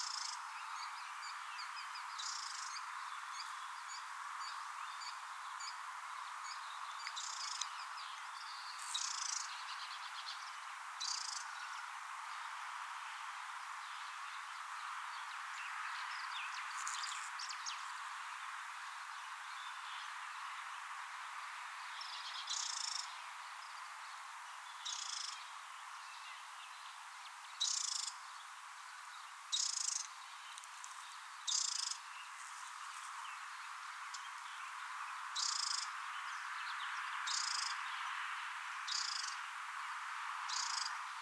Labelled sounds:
Dusky Sunbird (Cinnyris fuscus)
- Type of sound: call